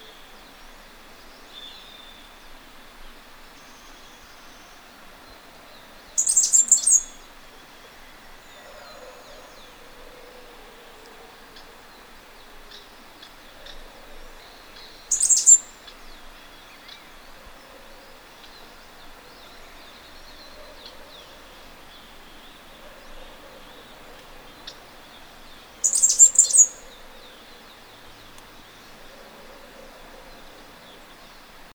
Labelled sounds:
Sooty Grassquit (Asemospiza fuliginosa)
- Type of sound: canto